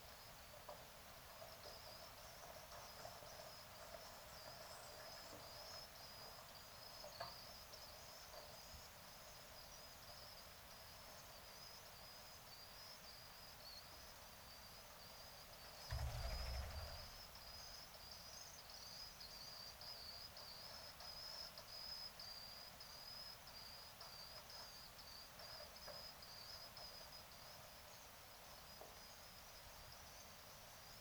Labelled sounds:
White-rumped Swift (Apus caffer)
- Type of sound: begging call